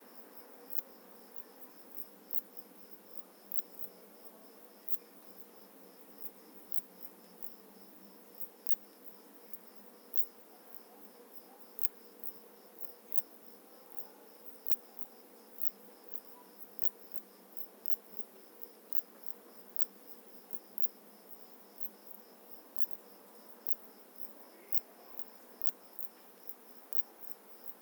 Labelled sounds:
Mediterranean Katydid (Phaneroptera nana)
- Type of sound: calling song
- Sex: male
- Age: adult
- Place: Poggio Renatico, Provincia di Ferrara, Emilia-Romagna, Italy
- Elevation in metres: 10
- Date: 2014-08-22 21:05
- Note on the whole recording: High-pass filtered at 200Hz